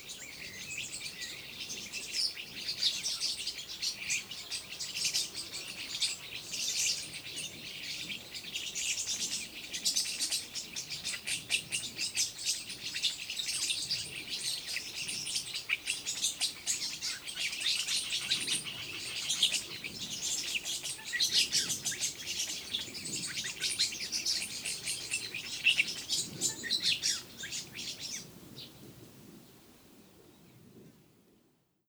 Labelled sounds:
Rosy Starling (Pastor roseus)